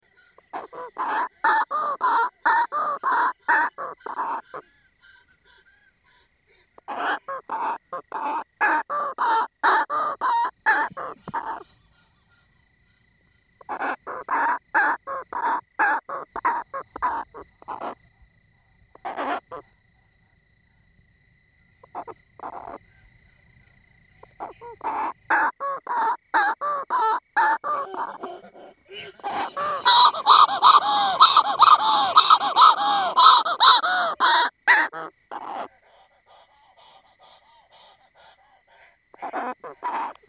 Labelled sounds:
Townsend's Shearwater (Puffinus auricularis)
- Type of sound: call
- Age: adult
- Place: Isla Socorro -- Volcán Everman, Mexico
- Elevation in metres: 950
- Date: 2022-02-08 22:00